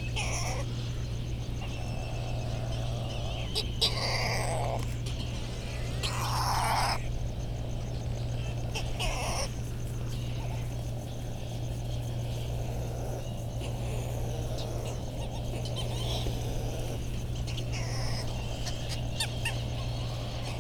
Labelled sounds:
Bonin Petrel (Pterodroma hypoleuca)